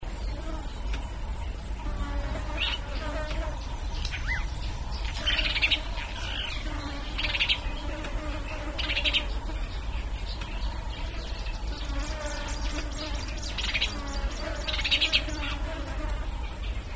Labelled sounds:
Southern Grey-headed Sparrow (Passer diffusus)
- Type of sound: call
- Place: Mashatu Game Reserve, Botswana
- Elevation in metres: 520
- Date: 2009-02-16 06:45